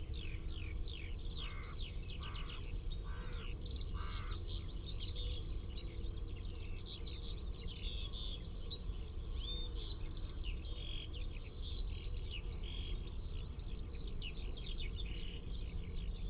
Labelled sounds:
Eurasian Skylark (Alauda arvensis)
- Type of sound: song